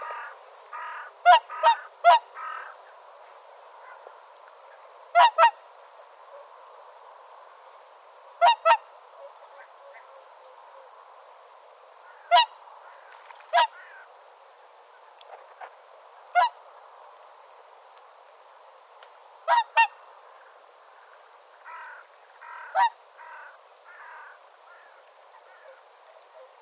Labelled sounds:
Whooper Swan (Cygnus cygnus)
- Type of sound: call
- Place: Gampelen, Erlach, Bern, Switzerland
- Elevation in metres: 440
- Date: 2016-02-17 17:30
- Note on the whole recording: 2 birds calling with a couple more in the far background